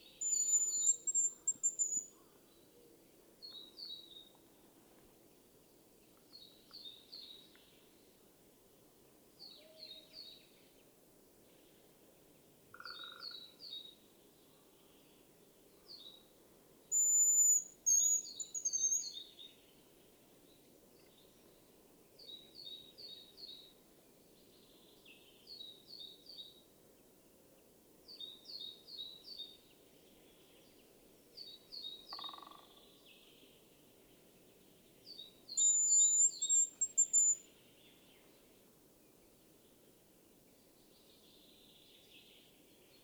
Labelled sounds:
Hazel Grouse (Tetrastes bonasia)
- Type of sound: song